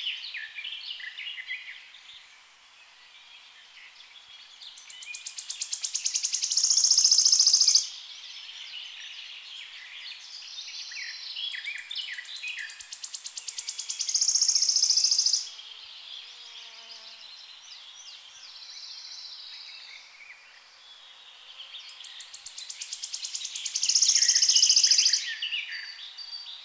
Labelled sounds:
Wood Warbler (Phylloscopus sibilatrix)
- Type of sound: song